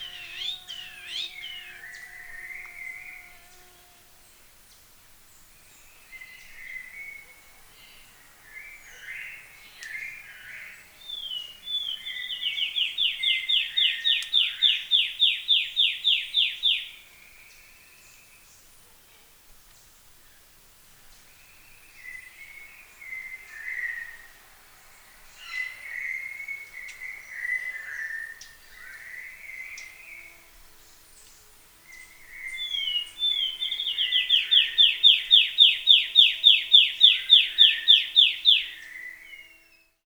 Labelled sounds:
Riverbank Warbler (Myiothlypis rivularis)
- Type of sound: canto